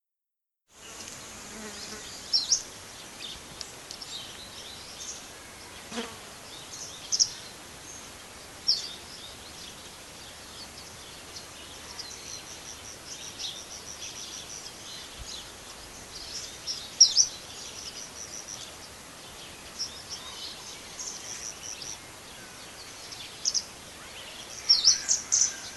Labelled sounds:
Hume's Leaf Warbler (Phylloscopus humei)
- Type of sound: call
- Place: Merhavim Regional Council (near Nir Moshe), Southern District, Israel
- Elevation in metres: 150
- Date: 2013-10-26 09:30